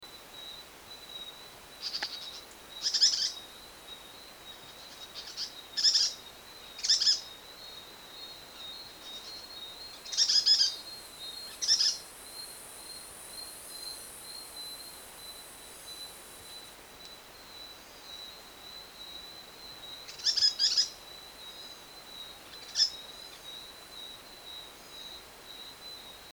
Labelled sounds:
Malagasy Paradise Flycatcher (Terpsiphone mutata)
- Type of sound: call
- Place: Toamasina Province; Andasibe-Mantadia National Park, Mantadia, Madagascar
- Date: 1993-11-05
- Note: Previously published on AVoCet as AV10353. Certainty: 100%. ID determined by: seen. GPS: estimate. Brown-morph individual